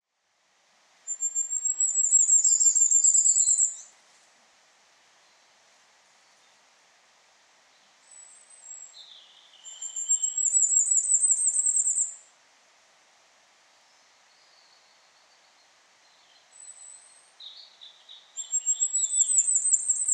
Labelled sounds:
Common Firecrest (Regulus ignicapilla)
- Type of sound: song
- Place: Hössjö, Umeå, Västerbottens län, Sweden
- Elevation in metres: 80
- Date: 2023-05-16 08:30
- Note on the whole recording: SNR 45dB (ISO/ITU)